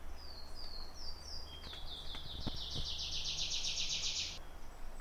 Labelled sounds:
Buff-rumped Warbler (Myiothlypis fulvicauda)
- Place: Milpe Bird Sanctuary MCF., Ecuador
- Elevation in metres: 1200
- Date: 2022-08-03 09:30
- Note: One of a number of mystery recordings from Milpe reserve made in early August this year